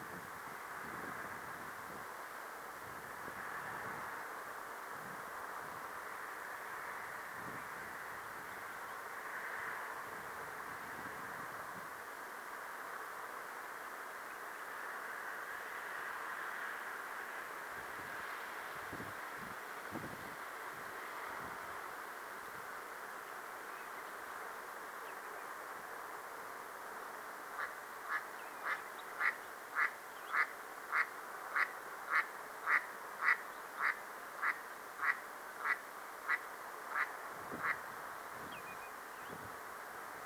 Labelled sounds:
Mallard (Anas platyrhynchos)